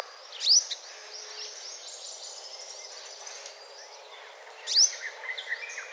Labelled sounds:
Vigors's Sunbird (Aethopyga vigorsii)
- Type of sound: call
- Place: Tanasa, Thane, Maharashtra, India
- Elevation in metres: 120
- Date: 2019-01-12 07:30